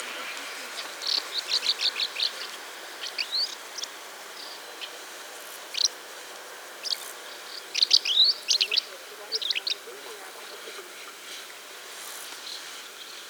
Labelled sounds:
Asian House Martin (Delichon dasypus)
- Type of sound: call, song
- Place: Slyudyansky District, Irkutskaya oblast', Russian Federation
- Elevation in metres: 460
- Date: 2019-06-19 06:00